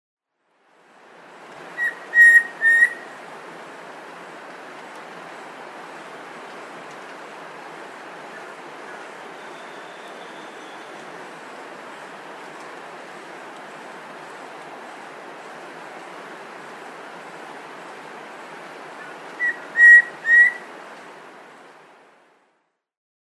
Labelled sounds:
Yellow-breasted Antpitta (Grallaria flavotincta)
- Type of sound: song after playback
- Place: Valle, Colombia
- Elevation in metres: 2200